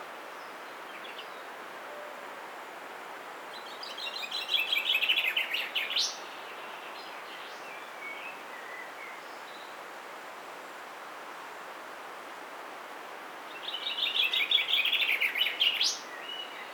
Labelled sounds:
Common Chaffinch (Fringilla coelebs)
- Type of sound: song